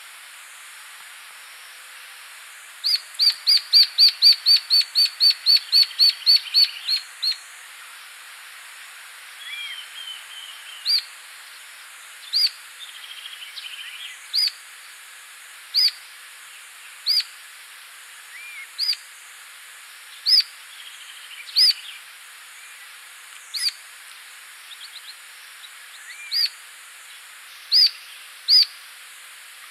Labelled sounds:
Rough-legged Tyrannulet (Phyllomyias burmeisteri)